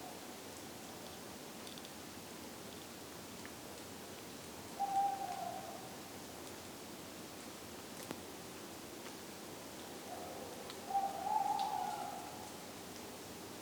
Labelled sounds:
Tawny Owl (Strix aluco)
- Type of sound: song